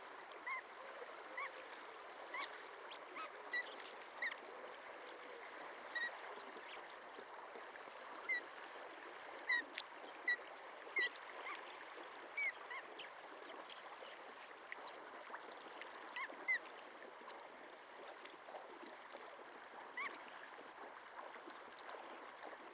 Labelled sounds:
Bar-tailed Godwit (Limosa lapponica)
- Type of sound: call